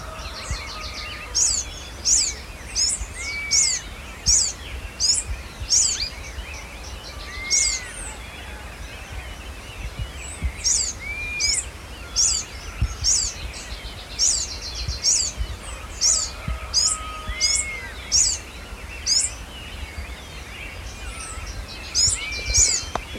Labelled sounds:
Rufous-chested Tanager (Thlypopsis ornata)
- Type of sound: dawn song